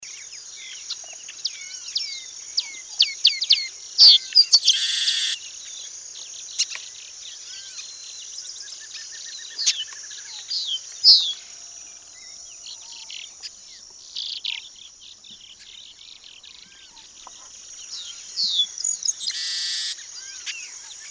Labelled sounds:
Chestnut-capped Blackbird (Chrysomus ruficapillus)
- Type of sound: call, song
- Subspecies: ruficapillus
- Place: Reserva Ecológica de Guapiaçu, RJ, Brazil
- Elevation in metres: 30
- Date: 2006-11-02 16:42
- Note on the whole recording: Same place. Pair near nest with others nearby